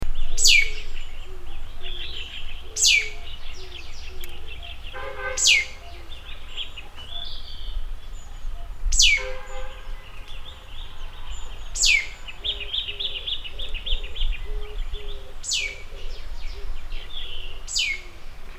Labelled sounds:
White-browed Laughingthrush (Pterorhinus sannio)
- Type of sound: call
- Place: Yang County, Shaanxi, China
- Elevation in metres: 1000
- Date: 2012-05-25 10:20